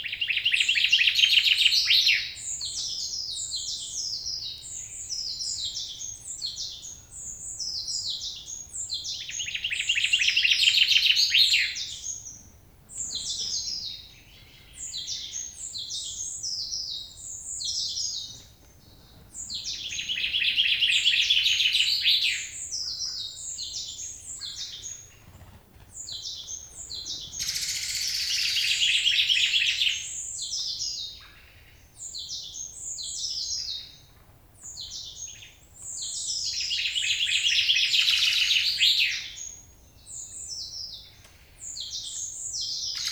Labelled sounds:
Common Chaffinch (Fringilla coelebs)
- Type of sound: song